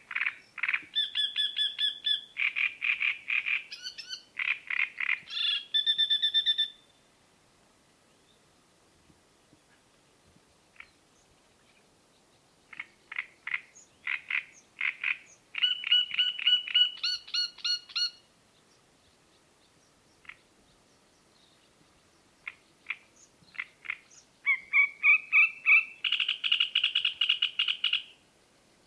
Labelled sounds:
Great Reed Warbler (Acrocephalus arundinaceus)
- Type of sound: song